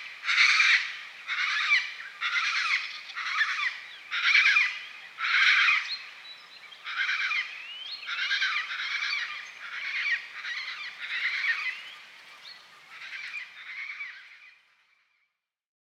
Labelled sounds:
Major Mitchell's Cockatoo (Lophochroa leadbeateri)